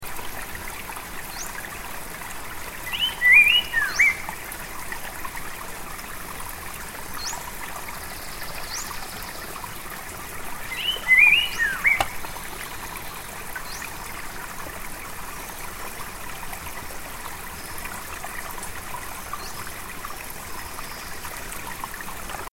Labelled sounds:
Sikkim Wedge-billed Babbler (Stachyris humei)
- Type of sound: song
- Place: Yongkala, Bhutan
- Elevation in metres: 1600
- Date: 2011-06-04 5:30